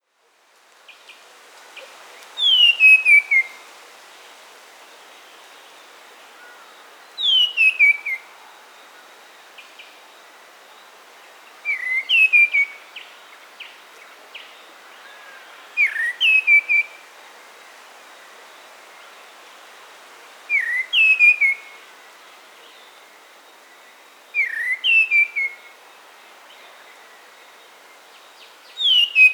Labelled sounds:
Spotted Ground Thrush (Geokichla guttata)
- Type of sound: song
- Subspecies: guttata
- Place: Dhlinza Forest, Eshowe, (South) Uthungulu DC, KwaZulu-Natal, South Africa
- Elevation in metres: 550
- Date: 2017-11-29 06:00